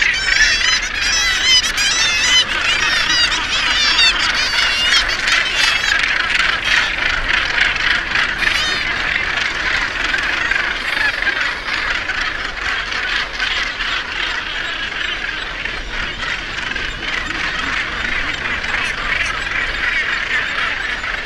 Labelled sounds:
Northern Gannet (Morus bassanus)